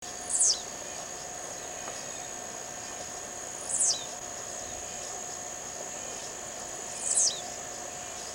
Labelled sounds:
Blue-black Grassquit (Volatinia jacarina)
- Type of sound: song
- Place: 09001 Coqueiro - São Lourenço do Sul, Rio Grande do Sul, Brazil
- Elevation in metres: 100
- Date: 2006-04-09 14:34